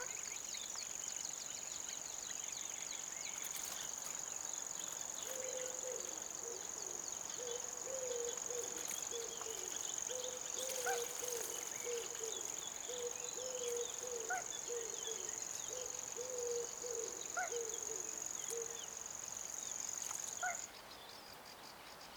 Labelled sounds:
Common Grasshopper Warbler (Locustella naevia)
- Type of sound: song